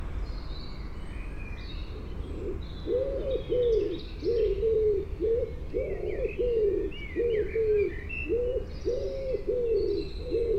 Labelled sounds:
Common Wood Pigeon (Columba palumbus)
- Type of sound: song
- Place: Ireland (near Cobh), Cork, County Cork, Ireland
- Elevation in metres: 30
- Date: 2021-02-27 09:00